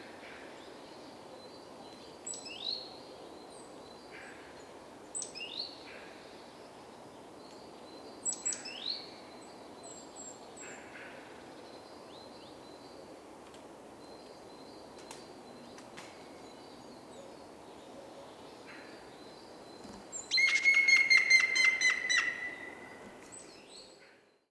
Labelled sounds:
Grey-headed Woodpecker (Picus canus)
- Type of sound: song